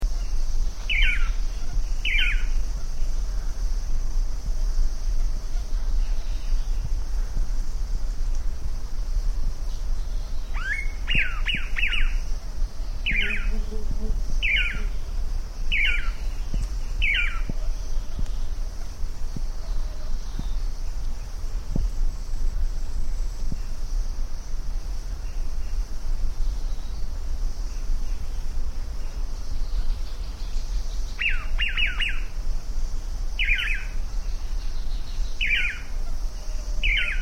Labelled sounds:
Yungas Manakin (Chiroxiphia boliviana)
- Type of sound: call
- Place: Camp on east slope Cerro Bufete, Chuquisaca, Bolivia
- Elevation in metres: 1500
- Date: 1992-03-19
- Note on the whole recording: In the afternoon